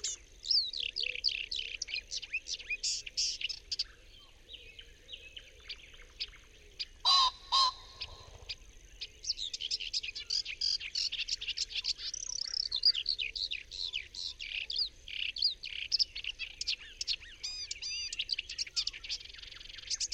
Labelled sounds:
Marsh Warbler (Acrocephalus palustris)
- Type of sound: song